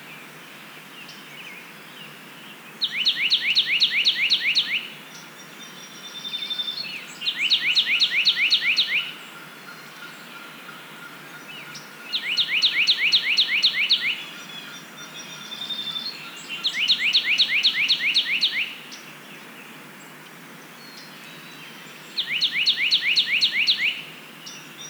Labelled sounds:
Carolina Wren (Thryothorus ludovicianus)
- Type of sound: song